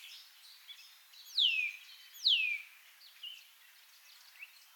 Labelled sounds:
Eurasian Nuthatch (Sitta europaea)
- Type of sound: call
- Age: adult
- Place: Montmirail, Marne, Grand Est, France
- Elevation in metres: 180
- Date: 2021-04-07 08:00